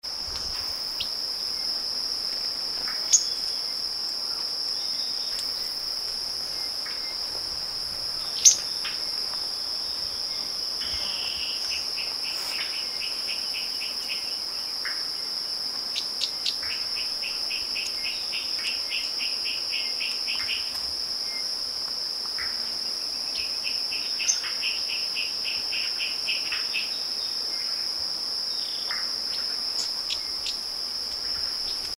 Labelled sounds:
White-bellied Crested Flycatcher (Elminia albiventris)
- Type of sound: call
- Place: Lake Awing, Bamenda Highlands, Cameroon
- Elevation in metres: 1300
- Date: 2012-04-06